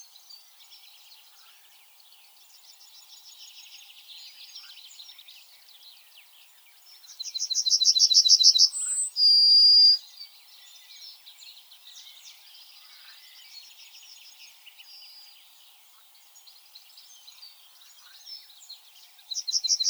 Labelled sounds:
Yellowhammer (Emberiza citrinella)
- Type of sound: song